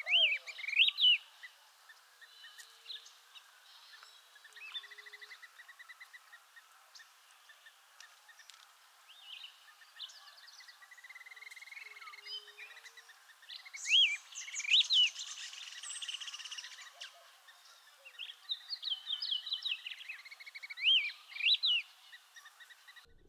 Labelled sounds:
Pileated Flycatcher (Xenotriccus mexicanus)
- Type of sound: song